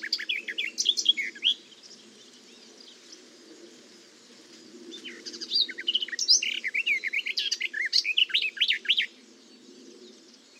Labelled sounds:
Garden Warbler (Sylvia borin)
- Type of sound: song